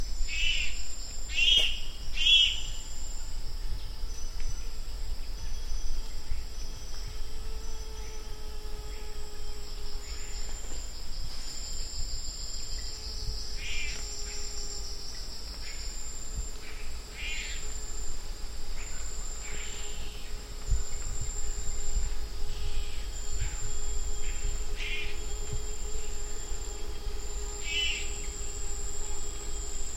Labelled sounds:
Zimmer's Flatbill (Tolmomyias assimilis)
- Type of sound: song
- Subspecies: examinatus
- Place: Serra do Navio, AP, Brazil
- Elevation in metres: 170
- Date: 2014-03-01 11:30
- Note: with a mixed flock in terra firme